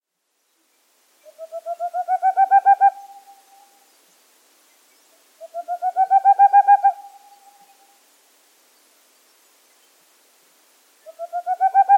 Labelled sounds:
Boreal Owl (Aegolius funereus)
- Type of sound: song
- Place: Sør-Fron, Oppland, Norway
- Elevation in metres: 800
- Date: 2018-04-01 00:30